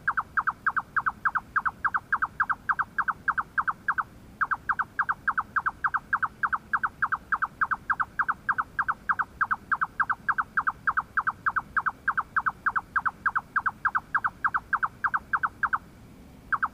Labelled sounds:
Red-necked Nightjar (Caprimulgus ruficollis)